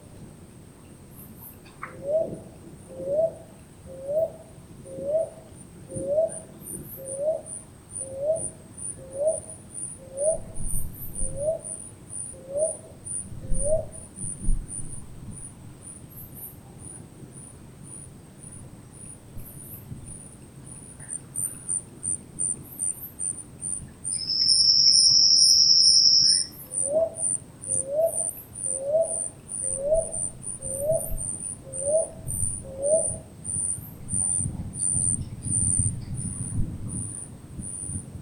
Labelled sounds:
Brown Hawk-Owl (Ninox scutulata)
- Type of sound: call
- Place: IIT Madras, Chennai, Tamil Nadu, India
- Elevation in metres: 10
- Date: 2019-04-17 00:09